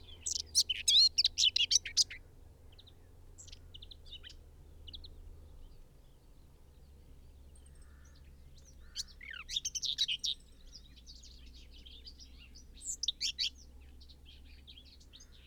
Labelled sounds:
Common Whitethroat (Curruca communis)
- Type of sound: song